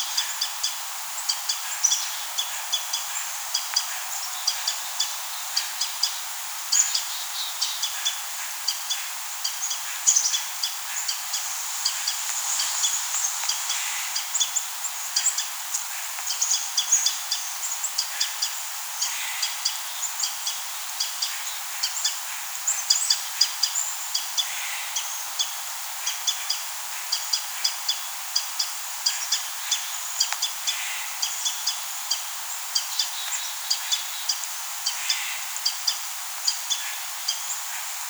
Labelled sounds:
Winter Wren (Troglodytes hiemalis)
- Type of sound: call